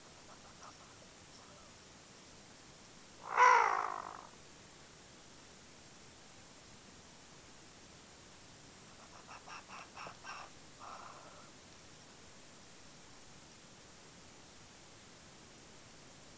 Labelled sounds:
Eurasian Wigeon (Mareca penelope)
- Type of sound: call
- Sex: female
- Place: Ballycotton, County Cork, Ireland
- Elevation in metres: 0
- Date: 2022-09-01 02:00